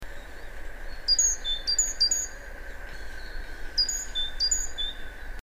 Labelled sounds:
Great Tit (Parus major)
- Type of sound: song
- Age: juvenile
- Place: Jeżyce, Poznań, Wielkopolskie Voivodeship, Poland
- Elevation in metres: 90
- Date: 2013-02-28 09:30
- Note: subsong ?